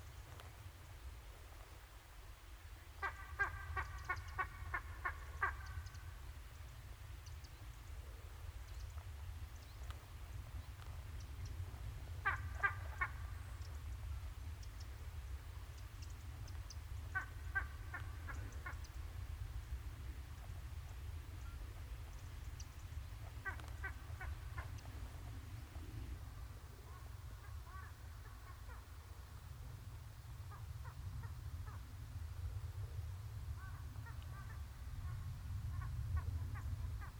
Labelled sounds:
Spanish Imperial Eagle (Aquila adalberti)
- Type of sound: flight call